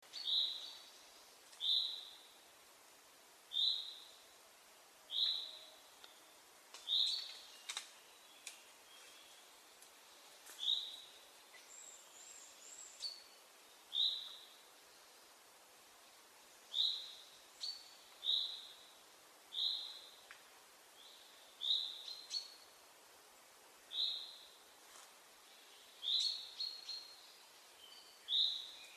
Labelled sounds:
Common Chaffinch (Fringilla coelebs)
- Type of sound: song, nest song
- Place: Heiligenberg (Heidelberg), Karlsruhe, Baden-Württemberg, Germany
- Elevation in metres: 440
- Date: 2019-07-08 07:25